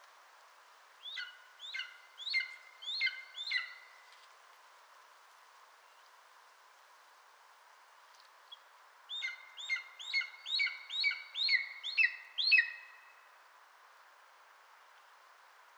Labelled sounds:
Golden Eagle (Aquila chrysaetos)